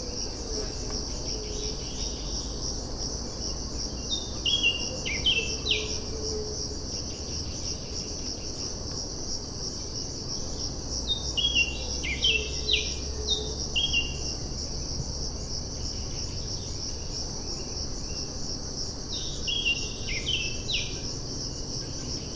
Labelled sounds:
Rose-throated Tanager (Piranga roseogularis)
- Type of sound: song